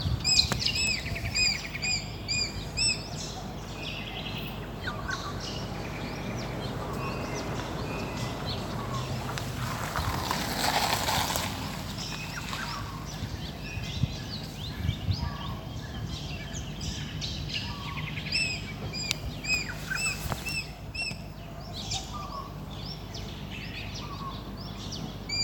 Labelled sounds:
Grey Goshawk (Accipiter novaehollandiae)
- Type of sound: begging call
- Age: adult
- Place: Charles Darwin University, Darwin Municipality, Northern Territory, Australia
- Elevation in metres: 10
- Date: 2021-05-07 06:57
- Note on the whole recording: immature bird calling for parent to assist in feeding; parent had just delivered freshly caught and plucked bird but had moved away after transferring food to youngster; same bird as XC646144